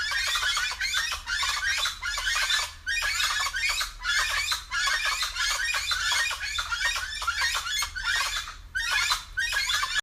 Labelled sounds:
Grey-headed Chachalaca (Ortalis cinereiceps)
- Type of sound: alarm call